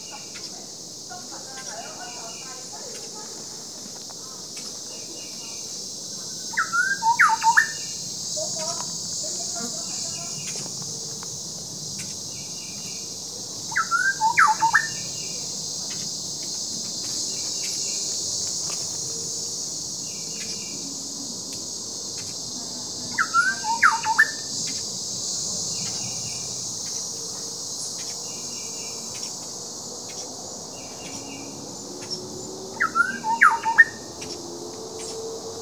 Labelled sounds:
Rufous-and-white Wren (Thryophilus rufalbus)
- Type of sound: song